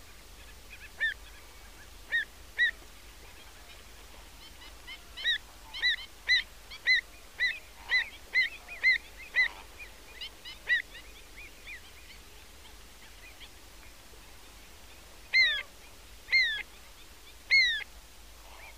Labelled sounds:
Pied Avocet (Recurvirostra avosetta)
- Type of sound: call